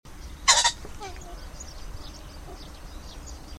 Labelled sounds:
Common Pheasant (Phasianus colchicus)
- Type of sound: call
- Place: Wagbachniederung, Baden-Württemberg, Germany
- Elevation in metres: 105
- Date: 2008-05-19 14:26
- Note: Female (calling) with chicks, after running into cover